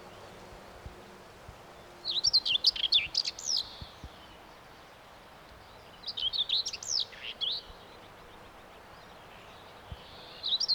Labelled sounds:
Common Whitethroat (Curruca communis)
- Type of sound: song